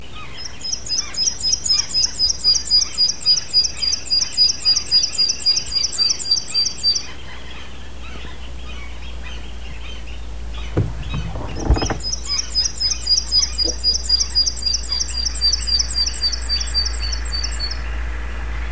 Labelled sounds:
Meadow Pipit (Anthus pratensis)
- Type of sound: song
- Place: Brensholmen, Norway
- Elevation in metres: 20
- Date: 2011-06-03 16:00